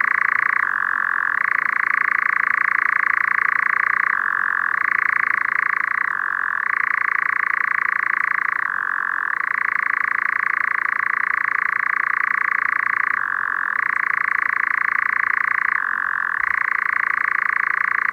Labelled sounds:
European Nightjar (Caprimulgus europaeus)
- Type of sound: song